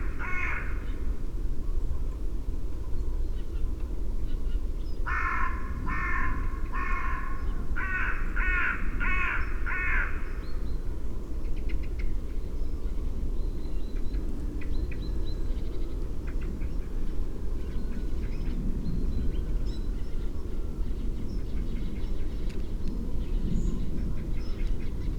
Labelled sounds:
Carrion Crow (Corvus corone)